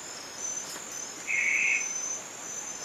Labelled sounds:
American Barn Owl (Tyto furcata)
- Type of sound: song
- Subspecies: tuidara
- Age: adult
- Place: Santa Rita do Novo Destino, Goiás, Chácara Jayrson, Brazil
- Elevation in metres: 500
- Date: 2022-04-20 18:59